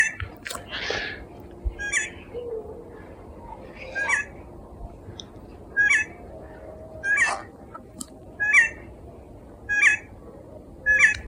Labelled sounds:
Clark's Nutcracker (Nucifraga columbiana)
- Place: Reno, Washoe County, Nevada, United States
- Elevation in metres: 2700
- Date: 2021-03-26 11:30
- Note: I had never heard this particular vocalization before and am unsure of it's purpose. The bird was perched prominently and not calling in response to my presence